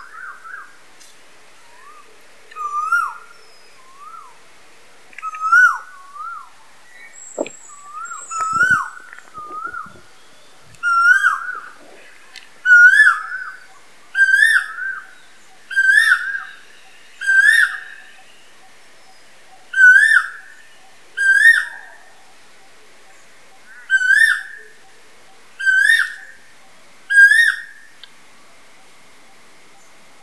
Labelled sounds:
Asian Koel (Eudynamys scolopaceus)
- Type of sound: song